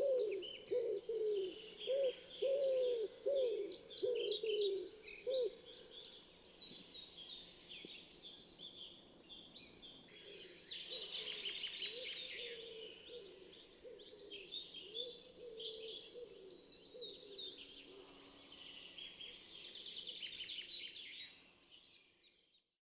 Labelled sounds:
Common Wood Pigeon (Columba palumbus)
- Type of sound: song